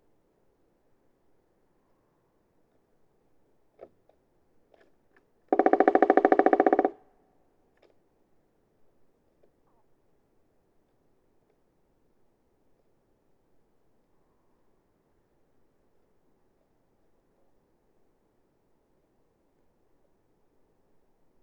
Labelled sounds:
Eurasian Three-toed Woodpecker (Picoides tridactylus)
- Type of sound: drumming